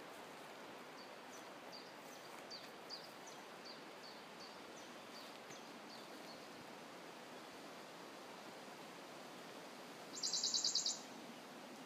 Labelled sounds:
Western Bonelli's Warbler (Phylloscopus bonelli)
- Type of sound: song